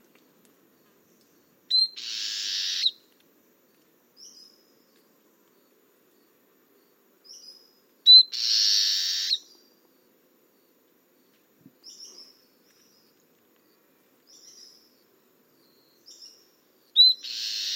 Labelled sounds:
Ochre-rumped Antbird (Drymophila ochropyga)
- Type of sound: song
- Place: Boa Nova wet forest, Bahia, Brazil
- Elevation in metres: 800
- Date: 2017-03-17 07:30